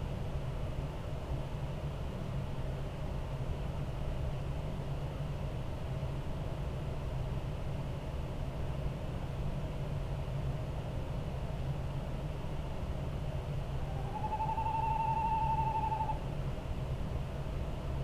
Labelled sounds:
Tawny Owl (Strix aluco)
- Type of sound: call